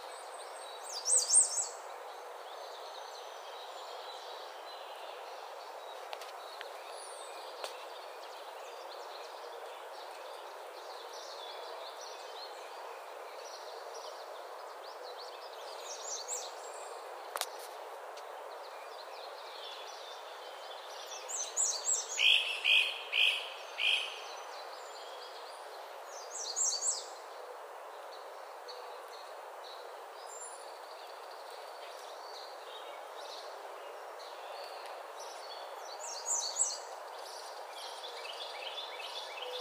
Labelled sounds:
American Redstart (Setophaga ruticilla)
- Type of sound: song